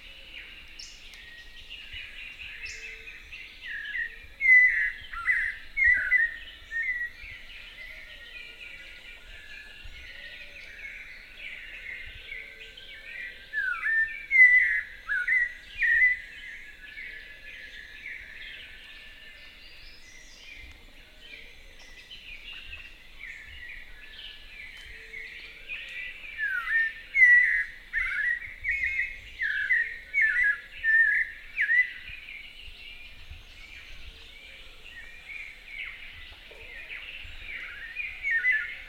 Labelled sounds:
White-necked Thrush (Turdus albicollis)
- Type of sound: song